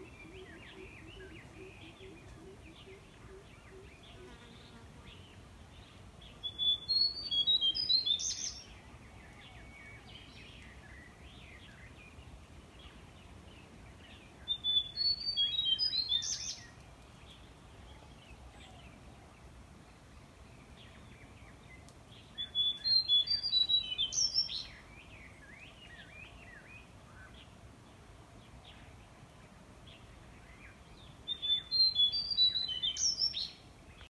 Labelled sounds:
Lesser Shortwing (Brachypteryx leucophris)
- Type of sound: song